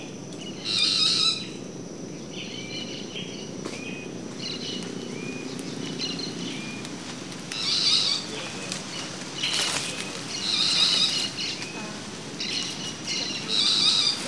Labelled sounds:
Boat-billed Flycatcher (Megarynchus pitangua)
- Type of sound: song
- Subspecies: pitangua
- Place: Hamburgo, Riberalta, Beni, Bolivia
- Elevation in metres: 130
- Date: 2018-07-22 08:00